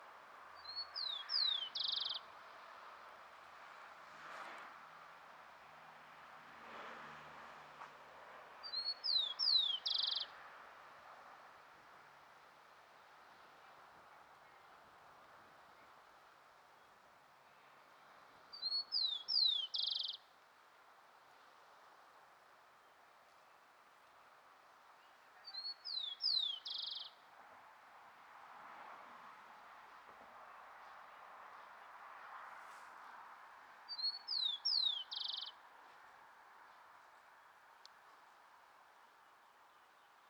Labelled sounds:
Rufous-collared Sparrow (Zonotrichia capensis)
- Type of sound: call, song
- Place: Puerto Varas (near Petrohue), Llanquihue, Los Lagos, Chile
- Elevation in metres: 240
- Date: 2017-11-23 11:30
- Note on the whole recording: recognise this call?